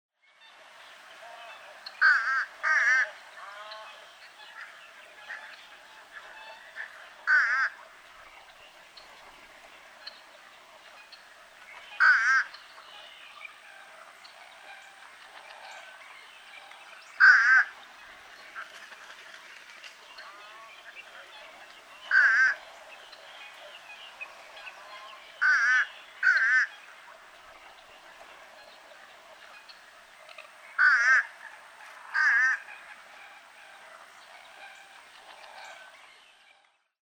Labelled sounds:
Fish Crow (Corvus ossifragus)
- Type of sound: flight call
- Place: Viera Wetlands, Florida, United States
- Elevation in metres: 10
- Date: 2014-04-15 09:17
- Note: flying around wading bird nesting colony